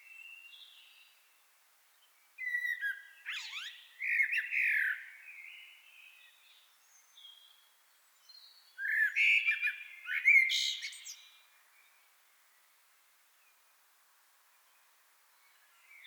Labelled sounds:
Common Blackbird (Turdus merula)
- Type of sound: dawn song